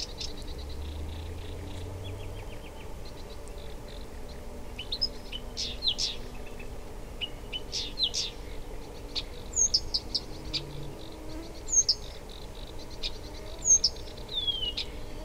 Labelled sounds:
Blyth's Reed Warbler (Acrocephalus dumetorum)